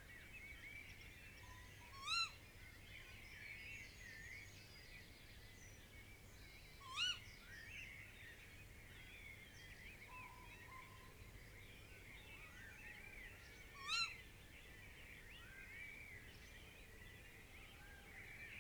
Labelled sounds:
Little Owl (Athene noctua)